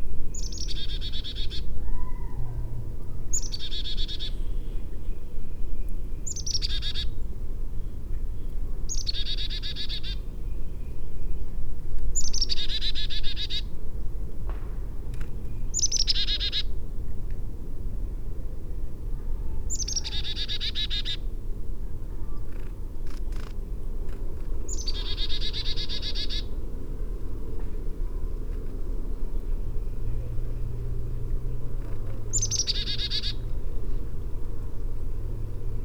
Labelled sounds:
Black-capped Chickadee (Poecile atricapillus)